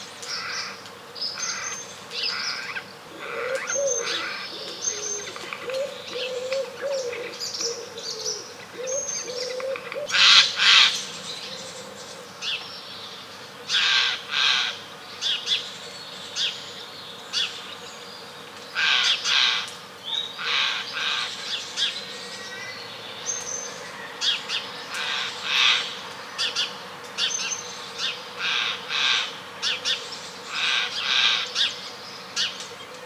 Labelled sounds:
Eurasian Jay (Garrulus glandarius)